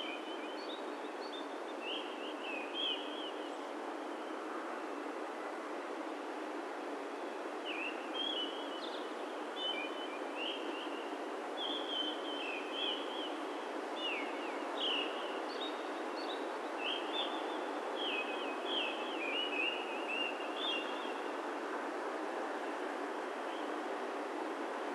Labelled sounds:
Austral Thrush (Turdus falcklandii)